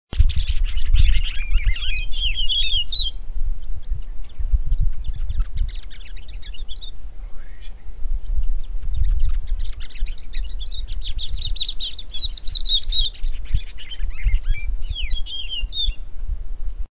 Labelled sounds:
Slender-billed Babbler (Argya longirostris)
- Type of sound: song
- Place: Manas National Park, Assam, India
- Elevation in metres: 60
- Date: 2017-03-15 15:27